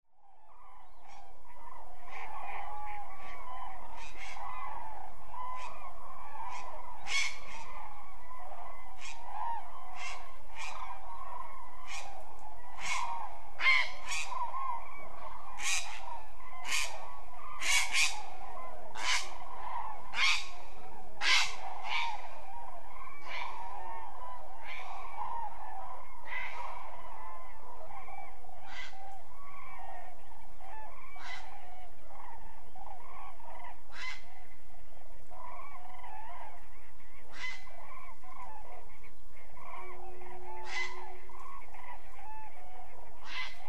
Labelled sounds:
Grey Heron (Ardea cinerea)
- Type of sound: flight call
- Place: Akcja Siemianowka Bird Ringing Station (near Siemianowka), Podlaskie Voivodeship, Poland
- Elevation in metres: 150
- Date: 2020-09-15 18:30